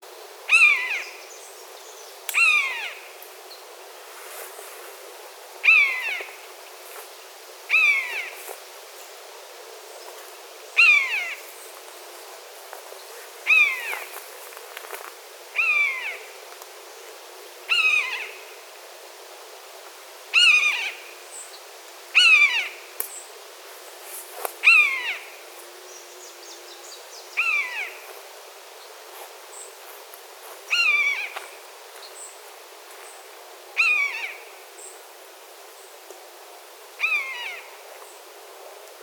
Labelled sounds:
Common Buzzard (Buteo buteo)
- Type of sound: alarm call, flight call
- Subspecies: vulpinus
- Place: Batyrevskiy rayon, Chuvash Republic, Russian Federation
- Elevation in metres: 150
- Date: 2014-07-22 06:30